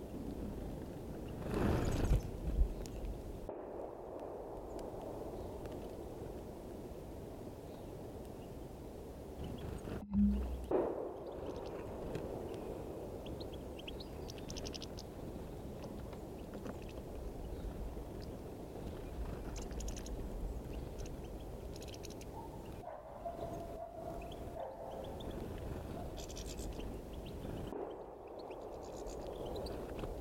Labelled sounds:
European Goldfinch (Carduelis carduelis)
- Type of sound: call